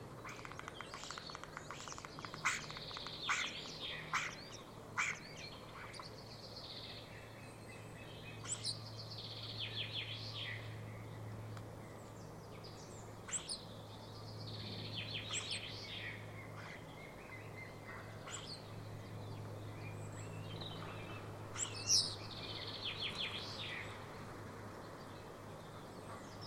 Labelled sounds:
Common Starling (Sturnus vulgaris)
- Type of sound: song